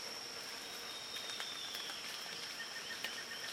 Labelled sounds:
Southern Chestnut-tailed Antbird (Sciaphylax hemimelaena)
- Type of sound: call
- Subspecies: pallens
- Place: Sítio Araras, Cláudia, Mato Grosso, Brazil
- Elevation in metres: 340
- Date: 2023-02-20 14:43